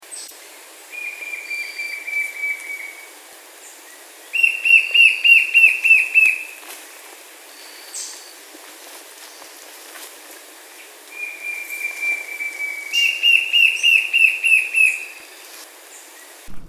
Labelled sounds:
White-shouldered Fire-eye (Pyriglena leucoptera)
- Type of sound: song
- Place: Trilha do Tanque Grande, Brazil
- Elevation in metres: 1300
- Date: 2021-01-07 07:30